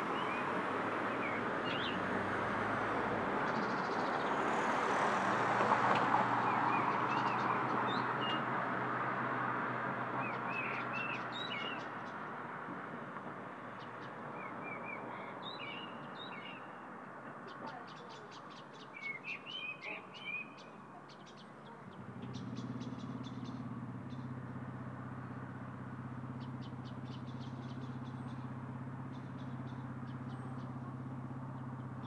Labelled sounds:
Common Blackbird (Turdus merula)